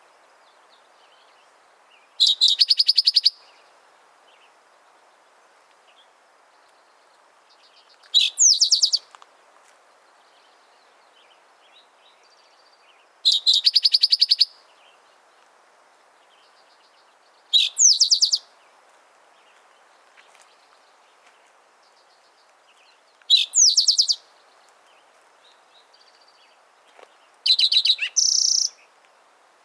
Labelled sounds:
Spotted Towhee (Pipilo maculatus)
- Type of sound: song
- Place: Eldorado Springs, Boulder County, Colorado, United States
- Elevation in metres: 1800
- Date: 2018-07-04 05:05
- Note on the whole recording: A towhee switches songs, then settles down on one in particular